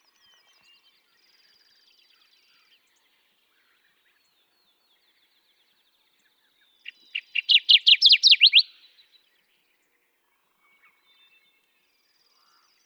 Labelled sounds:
Kirtland's Warbler (Setophaga kirtlandii)
- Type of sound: song